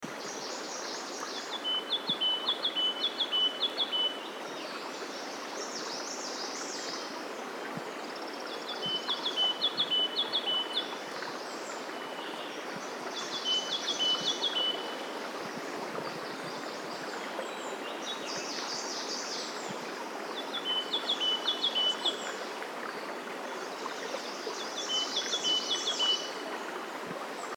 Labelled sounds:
Yellow-cheeked Tit (Machlolophus spilonotus)
- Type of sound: song
- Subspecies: rex
- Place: Tonkin; Fansipan Mts., near Sapa, O Qui Ho, Vietnam
- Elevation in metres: 1800
- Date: 2011-02-25 10:12
- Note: What an absilute stunning bird! Rex it is!